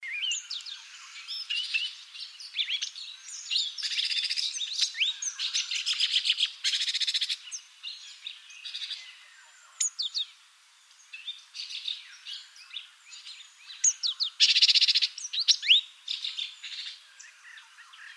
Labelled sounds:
Burmese Shrike (Lanius collurioides)
- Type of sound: song
- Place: Tmat Boey, Preah Vihear Province, Cambodia
- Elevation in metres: 70
- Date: 2015-03-05 09:30